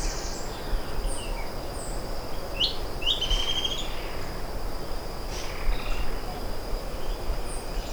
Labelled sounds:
Choco Tyrannulet (Zimmerius albigularis)
- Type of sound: alarm call
- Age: adult
- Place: Distrito Metropolitano de Quito, Pichincha, Parroquia Nanegalito, Nueva Granada, Hacienda Los Yumbos, Ecuador
- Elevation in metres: 1600
- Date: 2024-04-07 06:26
- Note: En respuesta a playback